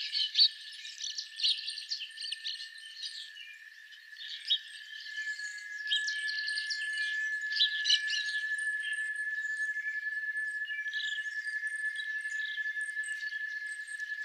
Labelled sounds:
Bolivian Blackbird (Oreopsar bolivianus)